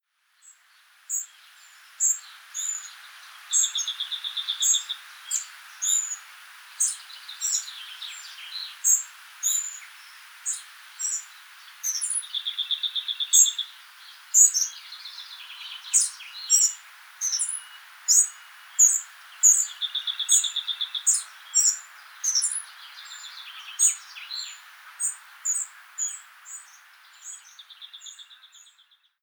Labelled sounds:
Spotted Flycatcher (Muscicapa striata)
- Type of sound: song
- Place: Ten Boer, Ten Boer, Groningen, Netherlands
- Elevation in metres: 0
- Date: 2019-06-01 10:25